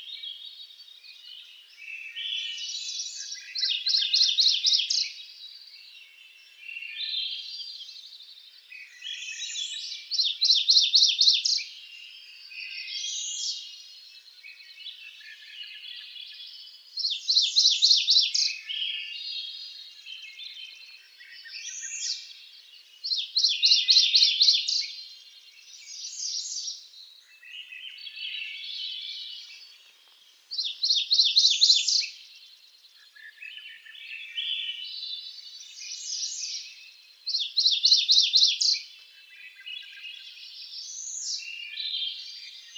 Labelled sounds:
MacGillivray's Warbler (Geothlypis tolmiei)
- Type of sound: song